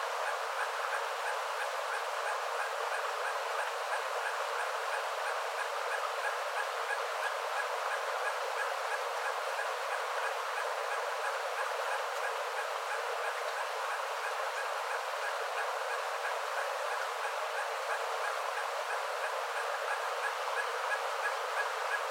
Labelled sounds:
Large-footed Tapaculo (Scytalopus macropus)
- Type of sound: song